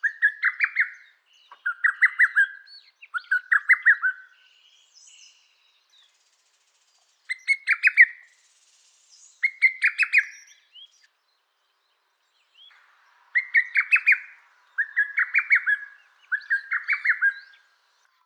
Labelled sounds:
Lesser Cuckoo (Cuculus poliocephalus)
- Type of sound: song
- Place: Miyakejima--Tairo-ike, Japan
- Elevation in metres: 20
- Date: 2009-06-09 16:00
- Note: Evergreen broadleaf woodland with moderate understorey. Normalised, 8dB NR, 24dB HP 900Hz